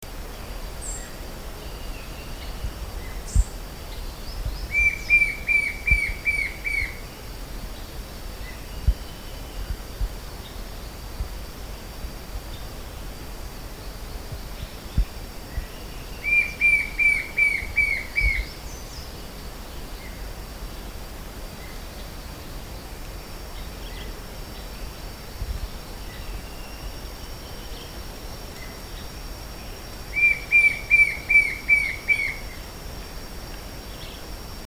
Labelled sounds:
White-shouldered Fire-eye (Pyriglena leucoptera)
- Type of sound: song
- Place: RPPN Prima Luna, Nova Trento, Santa Catarina, Brazil
- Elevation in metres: 350
- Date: 2009-12-21